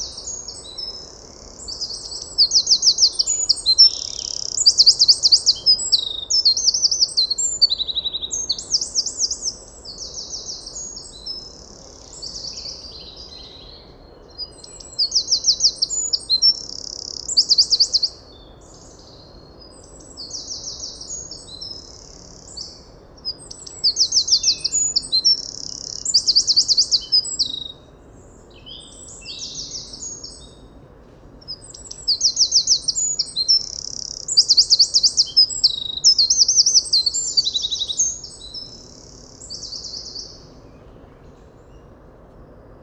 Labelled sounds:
Eurasian Wren (Troglodytes troglodytes)
- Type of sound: song